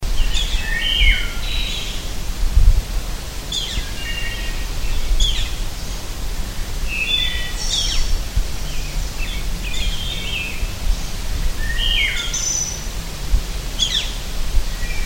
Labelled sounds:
Wood Thrush (Hylocichla mustelina)
- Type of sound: song
- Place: Fair Haven State Park, New York, United States
- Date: 2014-06-21 20:00